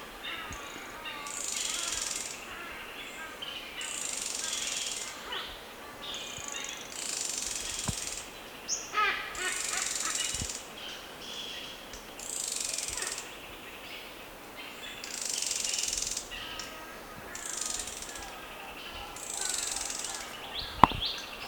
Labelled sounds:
Swynnerton's Robin (Swynnertonia swynnertoni)
- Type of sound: alarm call